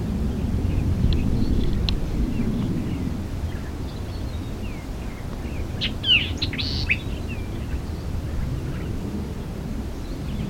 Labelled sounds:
White-eyed Vireo (Vireo griseus)
- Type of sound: song